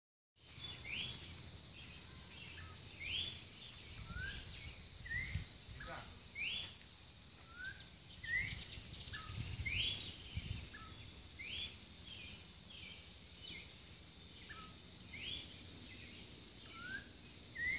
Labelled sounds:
Orange-backed Troupial (Icterus croconotus)
- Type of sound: song
- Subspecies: croconotus
- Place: Puerto Asís, Puerto Asís, Putumayo, Colombia
- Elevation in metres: 260
- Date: 2015-11-27 11:52